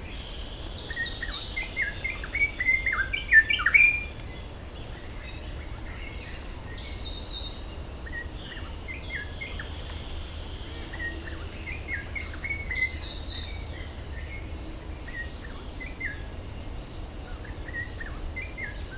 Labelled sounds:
White-browed Robin-Chat (Cossypha heuglini)
- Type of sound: song